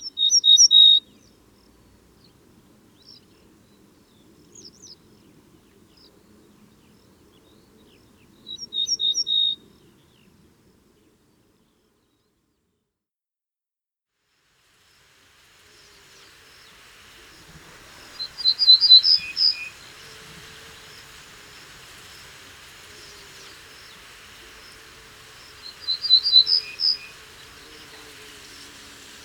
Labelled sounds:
Ortolan Bunting (Emberiza hortulana)
- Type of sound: song